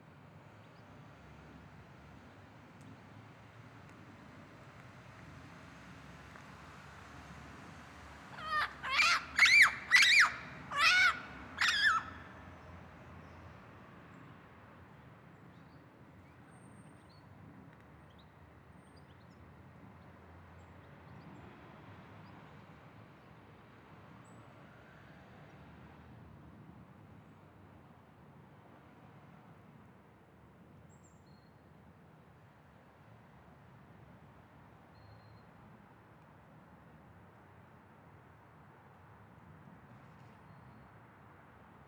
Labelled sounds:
Yellow-headed Amazon (Amazona oratrix)
- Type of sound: call